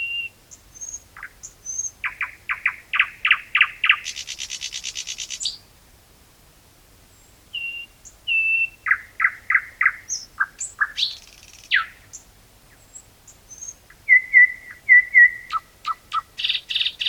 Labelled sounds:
Thrush Nightingale (Luscinia luscinia)
- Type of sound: song